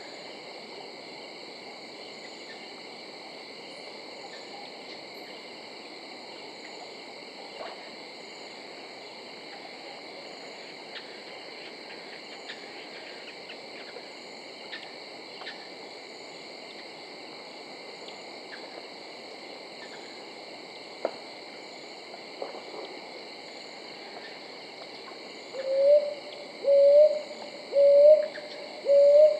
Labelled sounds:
Brown Hawk-Owl (Ninox scutulata)
- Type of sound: song